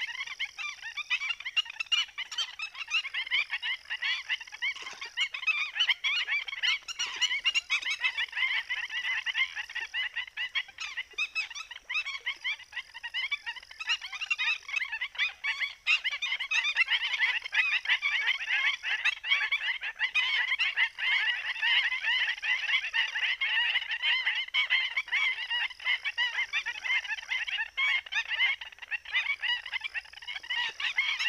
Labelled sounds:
Black-winged Stilt (Himantopus himantopus)